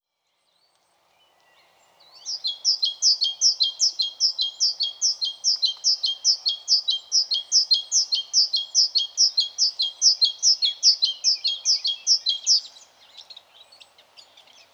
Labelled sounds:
Great Tit (Parus major)
- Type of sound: song
- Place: Touza das Aceñas, O Carreirón, Arousa, Pontevedra, Galicia, Spain
- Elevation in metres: 0
- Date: 2022-12-04 18:00